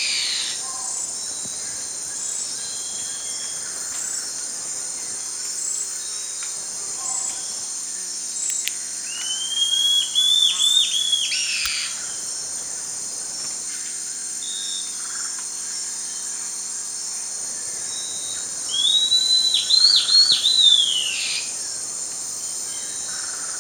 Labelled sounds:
Hairy-crested Antbird (Rhegmatorhina melanosticta)
- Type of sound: song